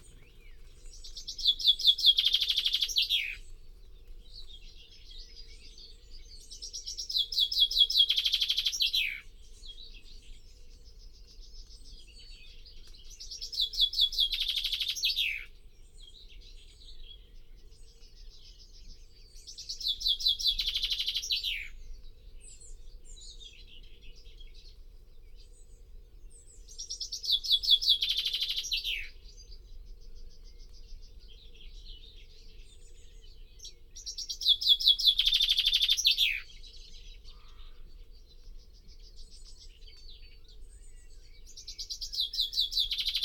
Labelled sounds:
Common Chaffinch (Fringilla coelebs)
- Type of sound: song